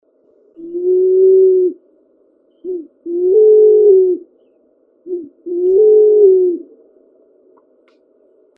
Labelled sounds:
Pink Pigeon (Nesoenas mayeri)
- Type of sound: song
- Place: Black River Gorges National Park, Savanne Trail, Mauritius
- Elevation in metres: 700
- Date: 2012-11-19